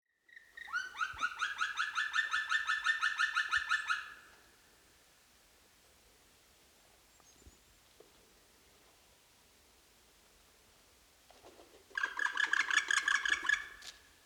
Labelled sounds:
Black Woodpecker (Dryocopus martius)
- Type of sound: call, drumming, flight call, song
- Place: Sainte-Colombe-sur-Guette, Aude, Occitanie, France
- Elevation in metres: 1300
- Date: 2022-02-27 18:10
- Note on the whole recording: High-pass filtered. sd702 + pro mini parabolic + pluggy em272